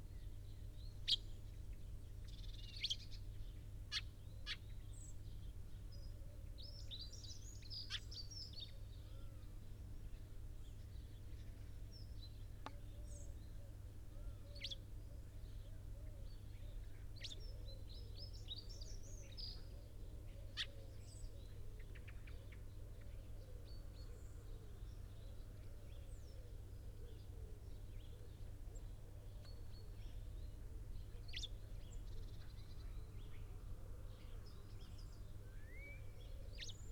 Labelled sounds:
Eurasian Blue Tit (Cyanistes caeruleus)
- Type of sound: call